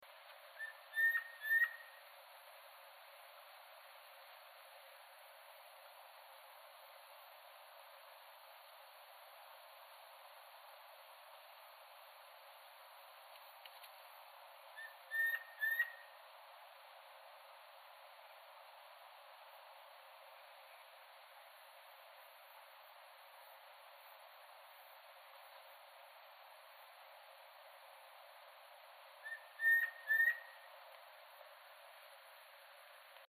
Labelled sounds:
Yellow-breasted Antpitta (Grallaria flavotincta)
- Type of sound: song
- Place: Las Tangaras. El Carmen. Choco, Colombia
- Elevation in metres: 1200
- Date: 2017-07-24 11:30